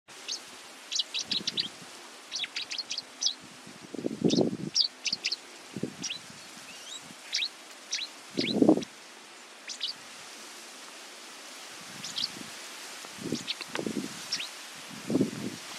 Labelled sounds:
Cetti's Warbler (Cettia cetti)
- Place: Uitkerkse Polders (near Blankenberge), West-Vlaanderen, Vlaams Gewest, Belgium
- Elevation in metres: 0
- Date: 2022-10-15 09:00